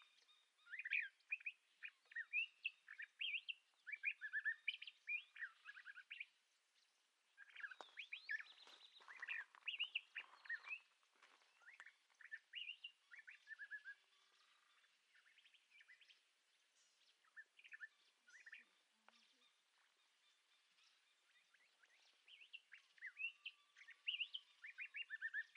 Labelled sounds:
Curve-billed Thrasher (Toxostoma curvirostre)
- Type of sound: song